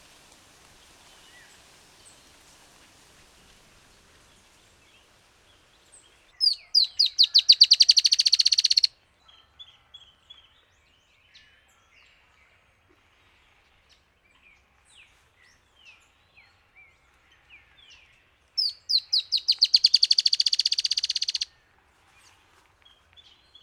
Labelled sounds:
Dusky-tailed Antbird (Drymophila malura)
- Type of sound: song